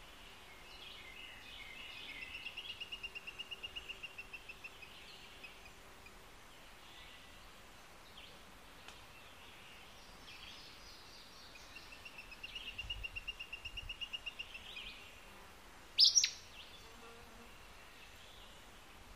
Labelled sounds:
Acadian Flycatcher (Empidonax virescens)